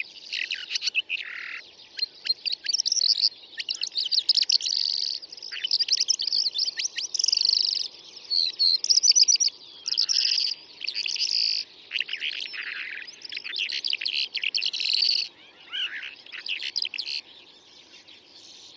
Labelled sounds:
Calandra Lark (Melanocorypha calandra)